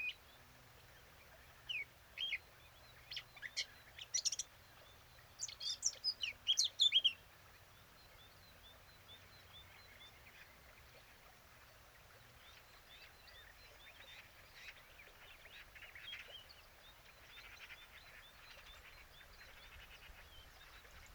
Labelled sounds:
Eurasian Blackcap (Sylvia atricapilla)
- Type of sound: song